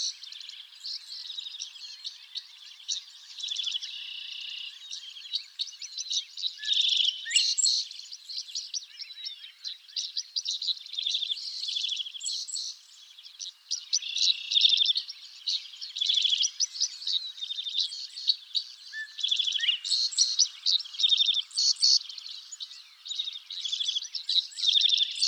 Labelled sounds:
Dickcissel (Spiza americana)